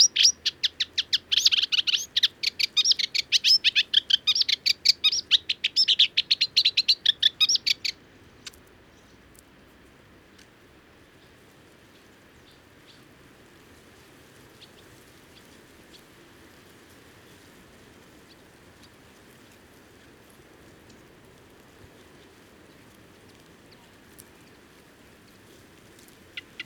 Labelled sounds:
Eurasian Reed Warbler (Acrocephalus scirpaceus)
- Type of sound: song